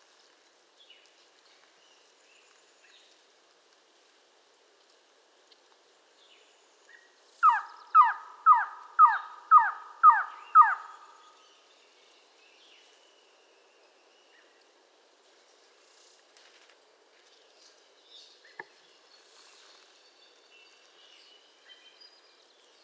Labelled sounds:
Mountain Trogon (Trogon mexicanus)
- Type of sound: song